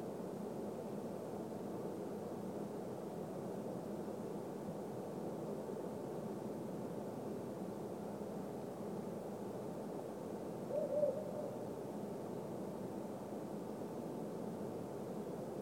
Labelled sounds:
Himalayan Owl (Strix nivicolum)
- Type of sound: song